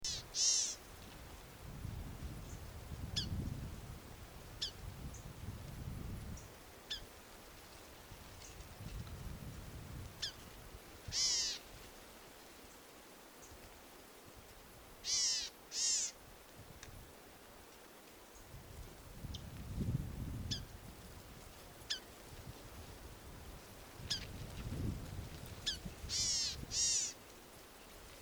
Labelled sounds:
Black-capped Gnatcatcher (Polioptila nigriceps)
- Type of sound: call
- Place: Sonora, Mexico
- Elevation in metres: 550
- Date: 2013-12-15 14:00
- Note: Calling from tropical deciduous forest